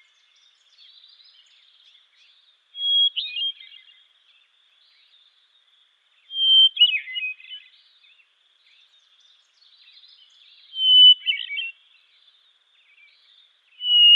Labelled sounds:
Hermit Thrush (Catharus guttatus)